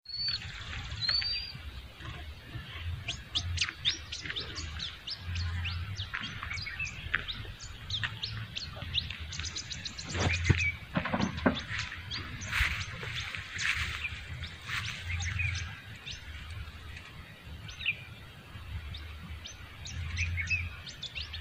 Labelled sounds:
Pin-tailed Whydah (Vidua macroura)
- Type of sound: call, song
- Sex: male
- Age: adult
- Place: Mandegee farm, oloitoktok, Kenya
- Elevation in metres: 1500
- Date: 2021-03-09 9:09
- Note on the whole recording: bird giving a drawn out call at the start of the recording,then display call and song